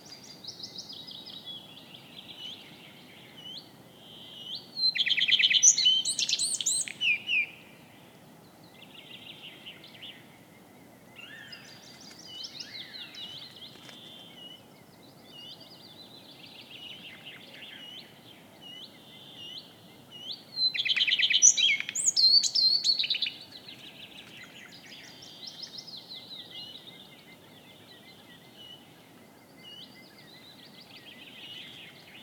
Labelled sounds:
Common Redstart (Phoenicurus phoenicurus)
- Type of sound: song